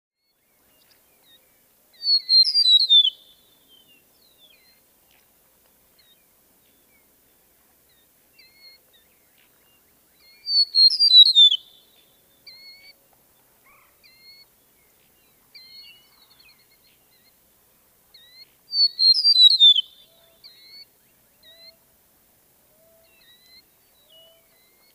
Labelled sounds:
Eastern Meadowlark (Sturnella magna)
- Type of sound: song
- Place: River Lakes Conservation Area near Viera, Brevard Co, Florida, United States
- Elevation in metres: 0
- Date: 2018-03-15 08:25
- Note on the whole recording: one on fence, ranch grassland